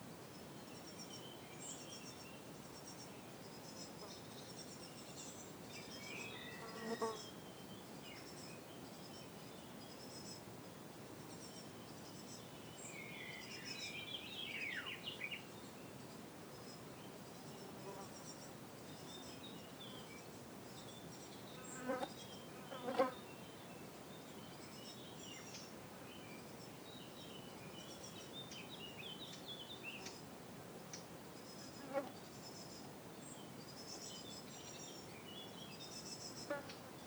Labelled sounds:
Great Tit (Parus major)
- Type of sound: begging call
- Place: Bobingen / Schwettinger -in Bayern, Germany
- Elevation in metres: 516
- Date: 2019-06-02 13:30